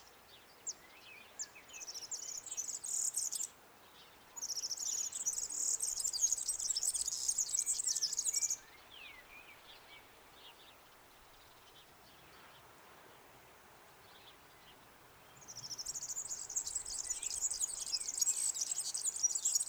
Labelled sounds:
European Serin (Serinus serinus)
- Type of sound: song